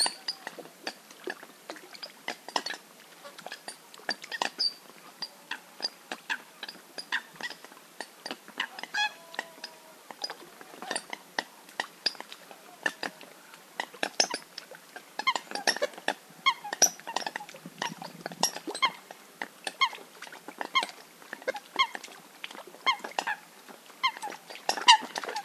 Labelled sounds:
Eurasian Coot (Fulica atra)
- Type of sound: call